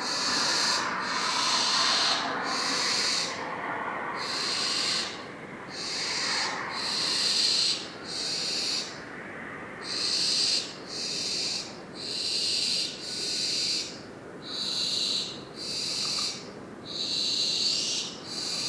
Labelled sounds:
Western Barn Owl (Tyto alba)